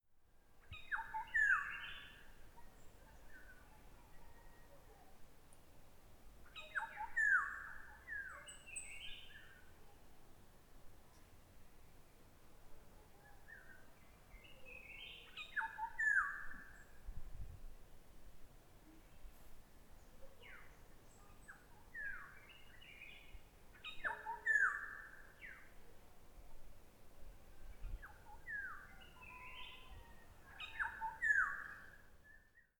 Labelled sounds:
Black-hooded Oriole (Oriolus xanthornus)
- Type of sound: song
- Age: adult
- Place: Tura, West Garo Hills, Meghalaya, India
- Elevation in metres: 220
- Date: 2020-02-10 07:00
- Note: Noise reduction. Sal forest. Canopy top